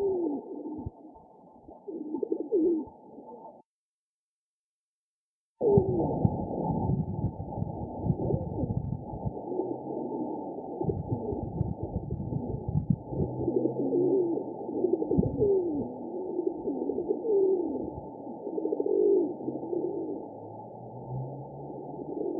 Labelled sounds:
Rock Dove (Columba livia)
- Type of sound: call